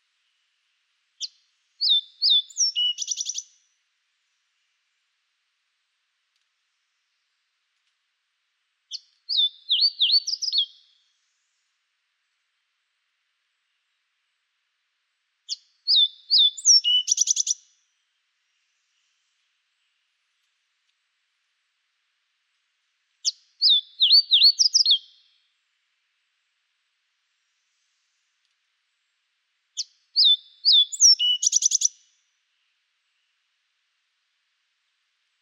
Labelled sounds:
Sooty Fox Sparrow (Passerella unalaschcensis)